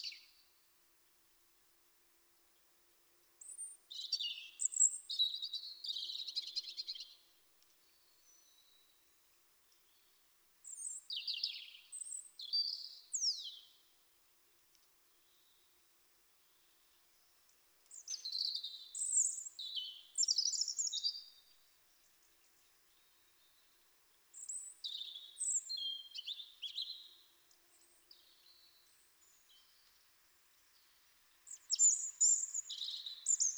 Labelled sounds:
European Robin (Erithacus rubecula)